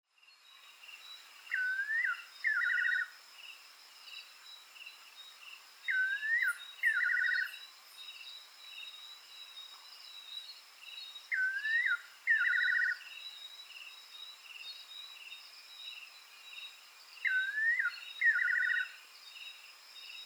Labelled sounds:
Black-shouldered Nightjar (Caprimulgus nigriscapularis)
- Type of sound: song
- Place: Queen Elizabeth National Park, Bushenyi, Western Region, Uganda
- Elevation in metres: 950
- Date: 2015-03-03 01:28
- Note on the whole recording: A second individual answering infrequently. Habitat: shrubland